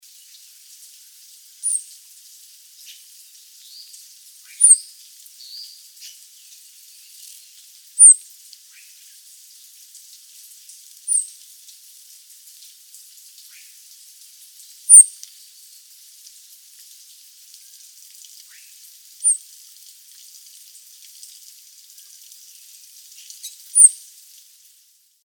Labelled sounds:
Blue Dacnis (Dacnis cayana)
- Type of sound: call
- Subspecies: paraguayensis
- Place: Parque do Zizo, Sao Paulo state, Brazil
- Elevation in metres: 650
- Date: 2006-11-06 14:31
- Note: At bird table. Male